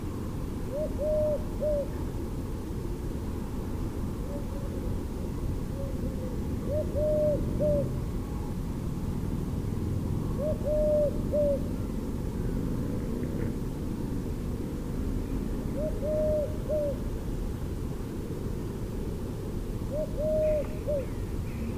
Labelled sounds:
Eurasian Collared Dove (Streptopelia decaocto)
- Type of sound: call
- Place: Roosendaal, Roosendaal, Noord-Brabant, Netherlands
- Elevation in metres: 10
- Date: 2020-09-11 19:09